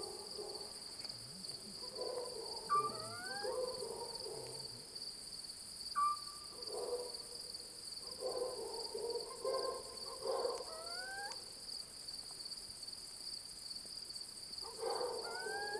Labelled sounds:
House cricket (Acheta domesticus)
- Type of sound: calling song